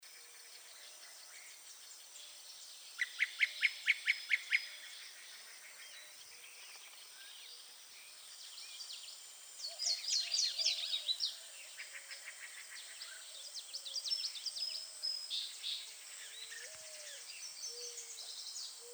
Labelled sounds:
Brown-crested Flycatcher (Myiarchus tyrannulus)
- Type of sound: call, duet, song
- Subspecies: magister
- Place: San Bernardino National Wildlife Refuge, Cochise County, Arizona, United States
- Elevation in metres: 1100
- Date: 2012-07-31 07:29
- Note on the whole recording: divided cut, 2nd part; song-call, duet, variety of other calls